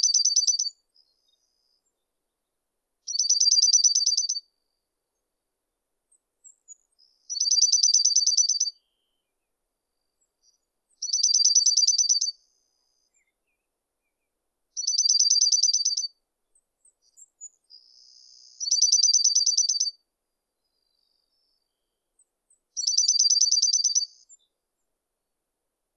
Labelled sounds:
Dark-eyed Junco (Junco hyemalis)
- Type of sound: song